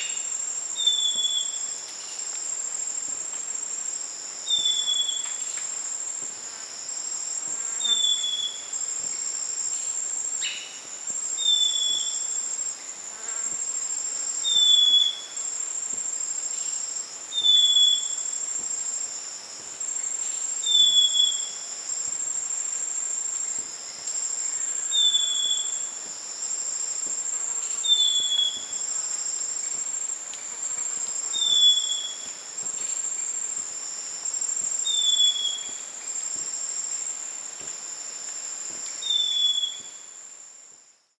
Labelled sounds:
Collared Gnatwren (Microbates collaris)
- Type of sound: song